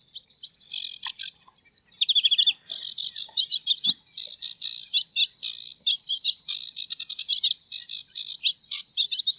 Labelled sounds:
Sedge Warbler (Acrocephalus schoenobaenus)
- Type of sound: song
- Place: Dahme-Spreewald (near Heidesee), Brandenburg, Germany
- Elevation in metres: 40
- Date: 2021-05-11 05:50